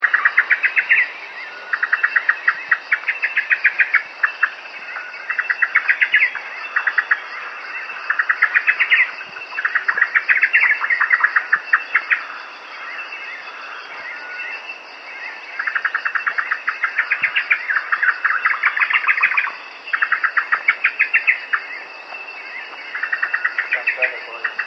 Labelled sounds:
Little Greenbul (Eurillas virens)
- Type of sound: call
- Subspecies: erythroptera
- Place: Kakum National Park, Ghana
- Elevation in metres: 150
- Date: 2012-03-10 6:05